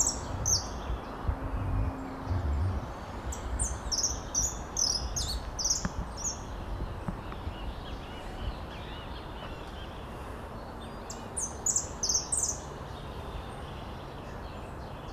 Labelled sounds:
Saffron Finch (Sicalis flaveola)
- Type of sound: song